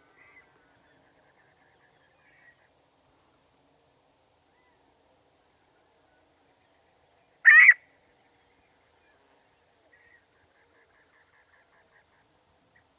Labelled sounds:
Scaled Quail (Callipepla squamata)